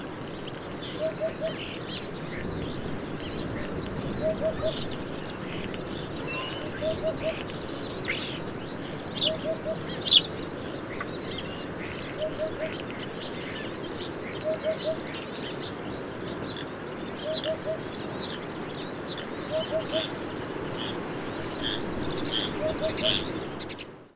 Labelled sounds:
Eurasian Hoopoe (Upupa epops)
- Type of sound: song
- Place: Rio Trabancos, Madrigal, Avila Procince, Spain
- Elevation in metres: 800
- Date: 2013-03-30 08:05